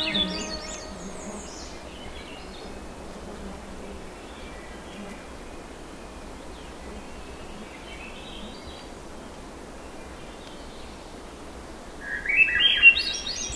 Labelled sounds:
Swainson's Thrush (Catharus ustulatus)
- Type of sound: song